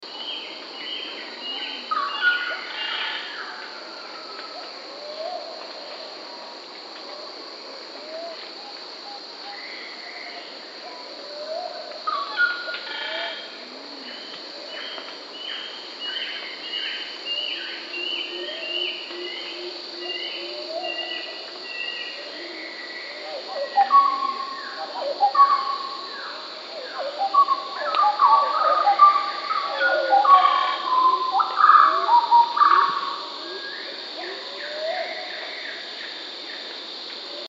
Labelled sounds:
Hooded Butcherbird (Cracticus cassicus)
- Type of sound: call, song
- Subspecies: cassicus
- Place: Biak, Papua Barat (West Papua), Indonesia
- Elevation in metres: 120
- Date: 2013-07-16 07:42